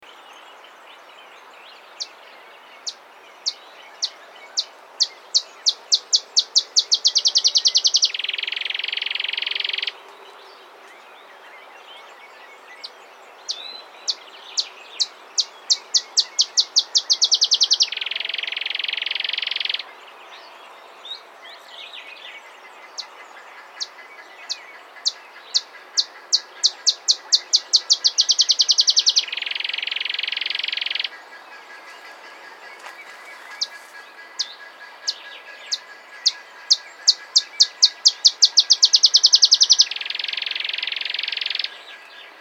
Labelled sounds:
Knysna Warbler (Bradypterus sylvaticus)
- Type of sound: song
- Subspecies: pondoensis
- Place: Ebb & Flo area, Wilderness National Park, South Cape DC, Western Cape, South Africa
- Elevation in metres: 20
- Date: 2019-11-16 05:52